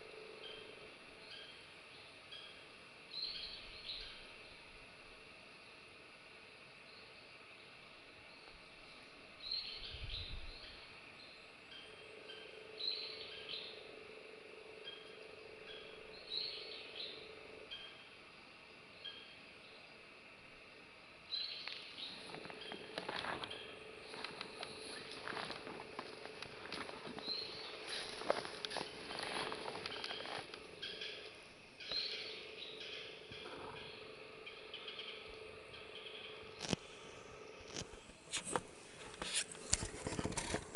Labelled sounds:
White-backed Woodpecker (Dendrocopos leucotos)
- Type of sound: alarm call